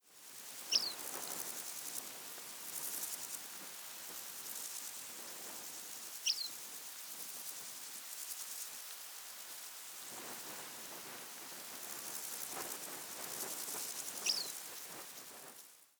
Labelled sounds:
Tawny Pipit (Anthus campestris)
- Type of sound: alarm call
- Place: Sierra Norte (near Rascafría), Madrid, Community of Madrid, Spain
- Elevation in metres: 2100
- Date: 2018-08-05 18:30